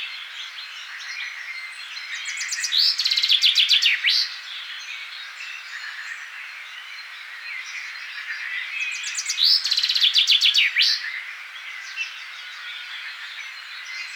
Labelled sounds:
Common Chaffinch (Fringilla coelebs)
- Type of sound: song